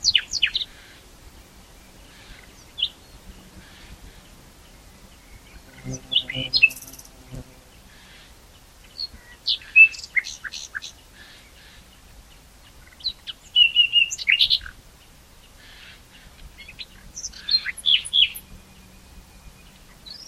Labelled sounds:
Common Nightingale (Luscinia megarhynchos)
- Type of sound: song